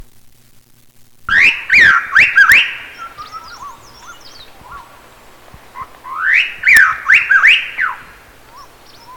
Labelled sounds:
Striated Laughingthrush (Grammatoptila striata)
- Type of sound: song
- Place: Pulchowki Mountain, Kathmandu, Nepal
- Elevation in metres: 1500
- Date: 1999-03-09